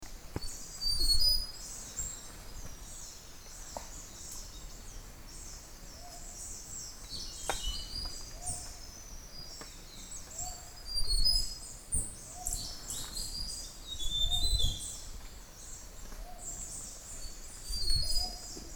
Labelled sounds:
Mountain Tailorbird (Phyllergates cucullatus)
- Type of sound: song
- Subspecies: stentor
- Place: Sulawesi, Lore Lindu, Danau Tambing, Indonesia
- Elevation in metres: 1750
- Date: 2011-08-11 10:00